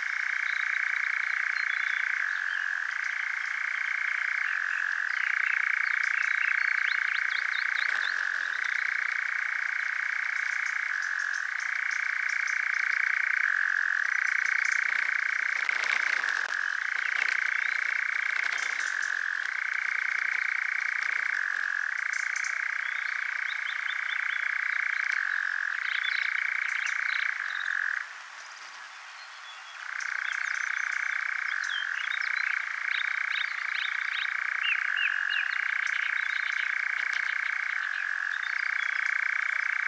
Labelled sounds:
European Nightjar (Caprimulgus europaeus)
- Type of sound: song